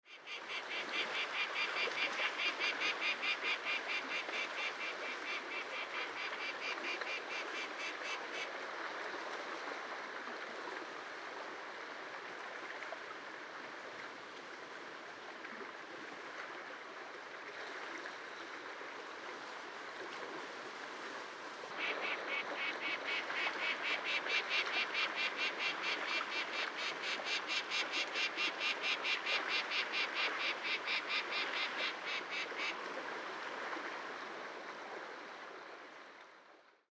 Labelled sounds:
Peregrine Falcon (Falco peregrinus)
- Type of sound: begging call
- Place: Västra Götalands län, Sweden
- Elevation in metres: 110
- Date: 2015-07-31 06:11